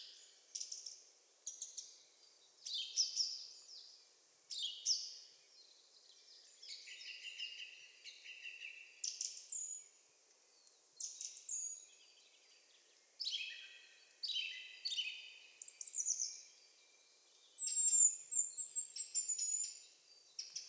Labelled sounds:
Hazel Grouse (Tetrastes bonasia)
- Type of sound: song